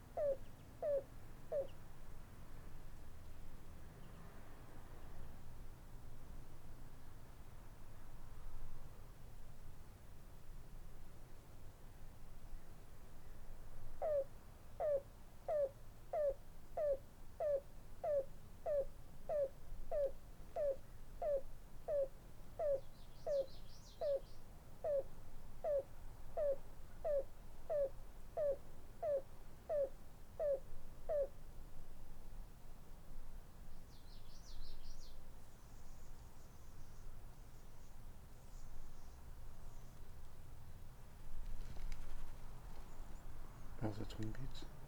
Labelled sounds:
Yellow-billed Cuckoo (Coccyzus americanus)
- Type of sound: call